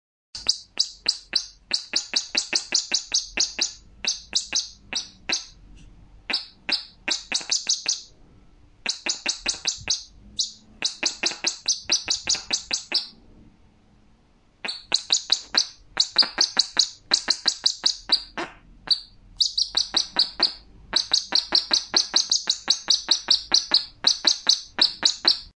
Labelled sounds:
Rufous-tailed Hawk (Buteo ventralis)
- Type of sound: alarm call
- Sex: male
- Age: juvenile
- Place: Chile Central, Chile
- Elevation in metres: 100
- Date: 2021-08-20 18:30